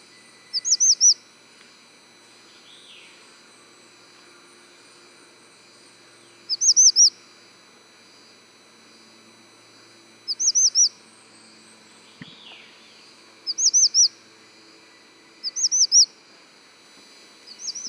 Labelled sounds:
Grey-chinned Minivet (Pericrocotus solaris)
- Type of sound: call
- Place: Nanheng, Taiwan
- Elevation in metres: 2000
- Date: 2020-06-16 09:00